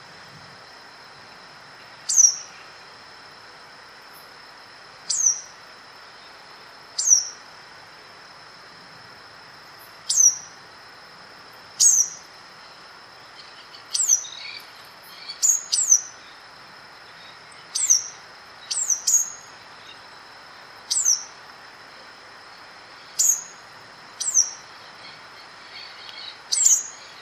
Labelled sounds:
White-rimmed Warbler (Myiothlypis leucoblephara)
- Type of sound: song